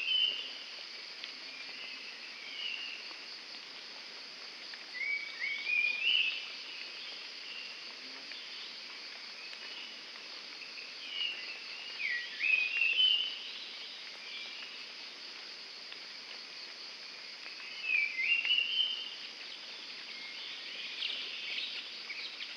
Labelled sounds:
Sulawesi Babbler (Pellorneum celebense)
- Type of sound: song